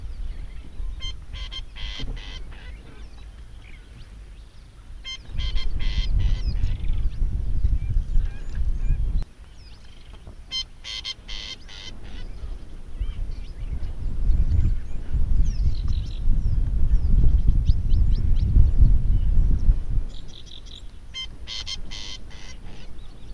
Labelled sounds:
Coqui Francolin (Campocolinus coqui)
- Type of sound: song
- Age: juvenile
- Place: Lake Nakuru National Park, Kenya
- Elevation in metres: 1800
- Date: 2018-03-18 13:00